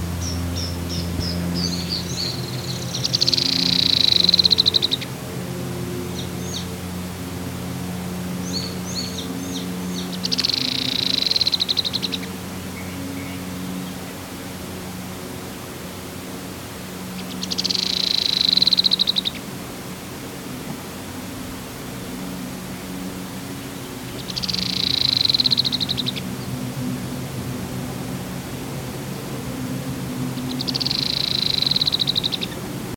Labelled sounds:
Rusty-vented Canastero (Asthenes dorbignyi)